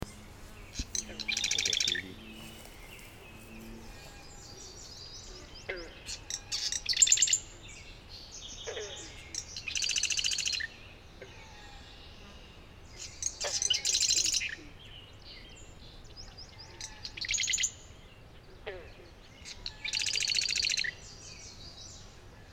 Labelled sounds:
Marsh Wren (Cistothorus palustris)
- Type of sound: song
- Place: Montezuma NWR, New York, United States
- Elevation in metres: 120
- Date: 2018-06-15 08:00